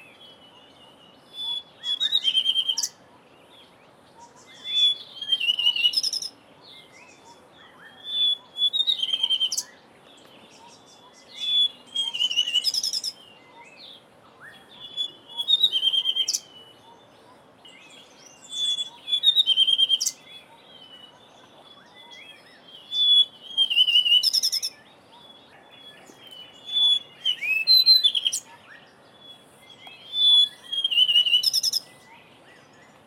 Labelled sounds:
Brown Scrub Robin (Cercotrichas signata)
- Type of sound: song